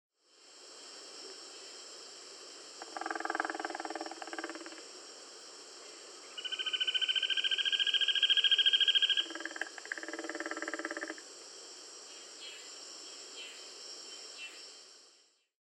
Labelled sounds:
Buff-necked Woodpecker (Meiglyptes tukki)
- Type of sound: call
- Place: River trail. Taman Negara, Pahang, Malaysia
- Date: 2014-05-31 17:00